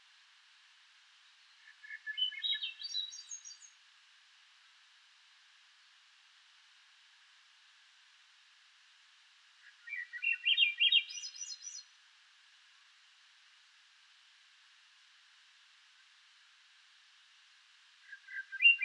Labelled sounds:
Swainson's Thrush (Catharus ustulatus)
- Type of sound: song